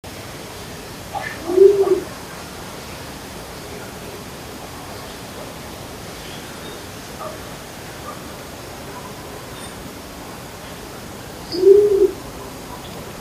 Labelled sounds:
Striped Owl (Asio clamator)
- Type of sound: song
- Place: Reserva do Setor Sítio de Recreio Caraíbas-Goiânia, Goiás, Brazil
- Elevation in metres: 750
- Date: 2018-02-28 18:55